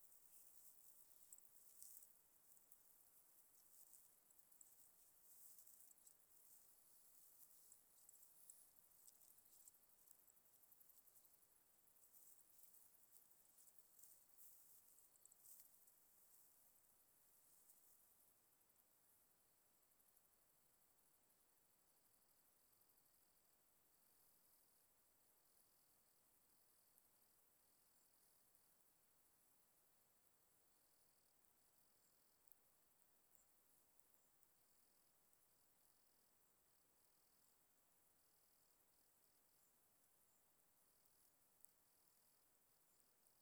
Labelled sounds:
Chorthippus binotatus
- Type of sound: calling song